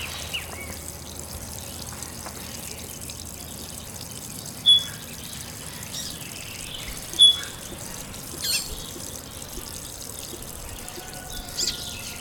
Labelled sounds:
Fiery-capped Manakin (Machaeropterus pyrocephalus)
- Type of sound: call
- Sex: male
- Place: Alta Floresta Eventos - Av. Samambaia Campus UFGO., Brazil
- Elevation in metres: 800
- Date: 2019-08-19 06:30
- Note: Ave registrada sempre aqui no mesmo local onde existe um posto de alimentação e fonte de agua para matar a sede das aves e muitos outros mamíferos - Bebedouros para aves - Posto de alimentação - Sporophilas se alimentando - Ave ( Uirapuru-Cigarra) se aproxima vocalizando antes de beber agua e se banhar na agua da fonte - Mata densa semidecidual - Samambaia Campus Agronomia - Alta Floresta Eventos - 6:40 da manhã